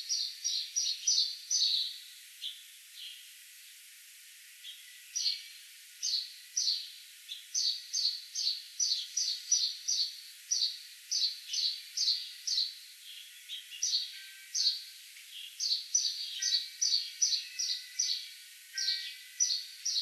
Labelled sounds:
House Sparrow (Passer domesticus)
- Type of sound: song